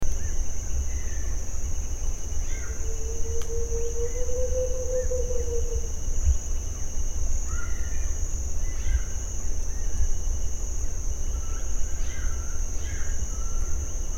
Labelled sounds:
Variegated Antpitta (Grallaria varia)
- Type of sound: song
- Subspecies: imperator
- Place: Forestal Belga (Cruce Caballero), San Pedro, Misiones, Argentina
- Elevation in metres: 420
- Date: 2019-10-11 10:00
- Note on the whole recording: BLL517-05 "AVES ARGENTINAS/AOP Inventario Fauna"